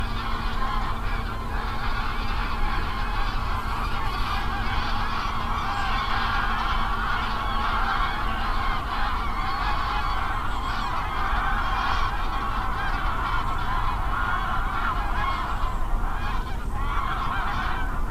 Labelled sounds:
Greylag Goose (Anser anser)
- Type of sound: flight call
- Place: Strandcamping Groede, camping in Zeeland direct aan zee (near Groede), Sluis, Zeeland, Netherlands
- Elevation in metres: 0
- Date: 2020-10-18 08:16
- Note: De opname is niet aangepast. Biotoop bestaat uit velden omzoomd door struiken en bomen die beschutting bieden, omgeven door: oevers en rietmoerassen, zoet open water, schorren, slikken, duinlandschap en zeekust